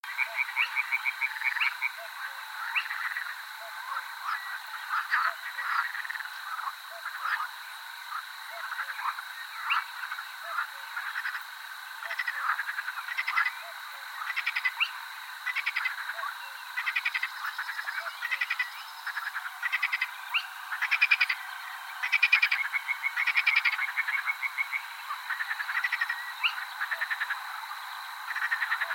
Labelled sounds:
Spotted Crake (Porzana porzana)
- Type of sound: song
- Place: Chablais de Cudrefin, VD, Switzerland
- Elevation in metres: 420
- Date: 2016-05-06 21:45